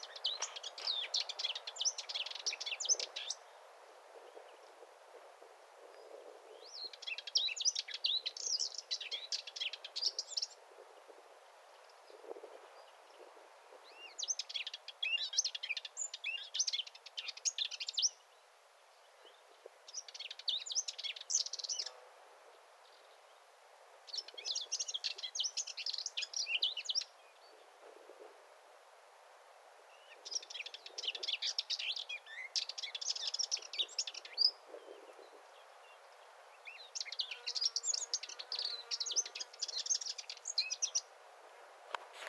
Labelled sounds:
Eastern Subalpine Warbler (Curruca cantillans)
- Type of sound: song
- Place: Serranía de Cuenca (La Huérguina), Cuenca, Castilla-La Mancha, Spain
- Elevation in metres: 1200
- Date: 2021-06-13 10:00